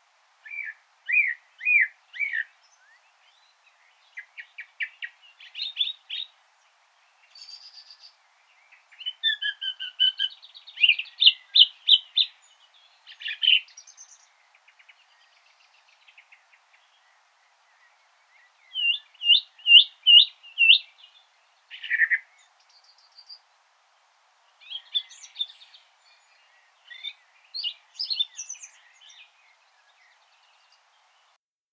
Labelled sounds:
Song Thrush (Turdus philomelos)
- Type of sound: song